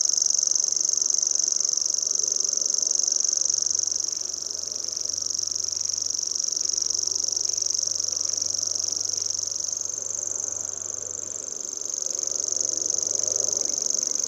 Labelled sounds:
Common Grasshopper Warbler (Locustella naevia)
- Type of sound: song